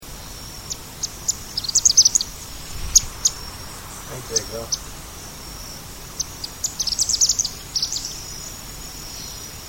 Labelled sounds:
Sick's Swift (Chaetura meridionalis)
- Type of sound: call
- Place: Parque do Zizo, Sao Paulo State, Brazil
- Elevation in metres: 630
- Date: 2005-11-22 16:00
- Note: Certainty: 95%. identification by Ciro Albano. Flying past